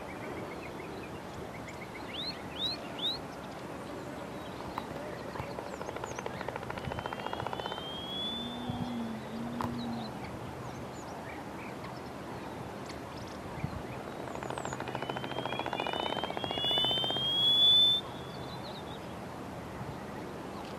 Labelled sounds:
Eastern Clapper Lark (Mirafra fasciolata)
- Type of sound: flight call